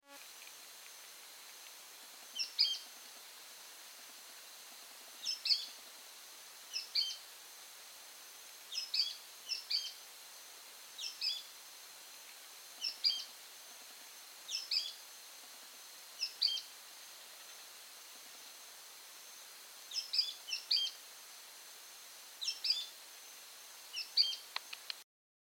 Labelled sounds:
Sooty-fronted Spinetail (Synallaxis frontalis)
- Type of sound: song
- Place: Belo Oriente, Minas Gerais, Brazil
- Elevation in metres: 260
- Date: 2014-03-29 11:00